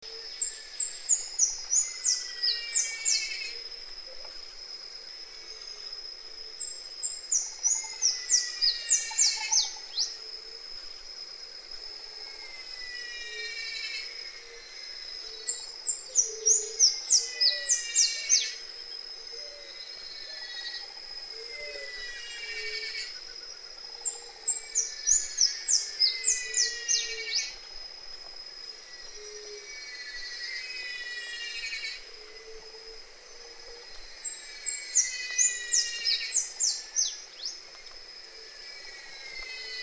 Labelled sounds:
Orange-headed Tanager (Thlypopsis sordida)
- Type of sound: song
- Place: Barra Bonita, São Paulo, Brazil
- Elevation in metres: 500
- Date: 2016-12-13 06:30
- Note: FCF01889 - Fonoteca Casa da Floresta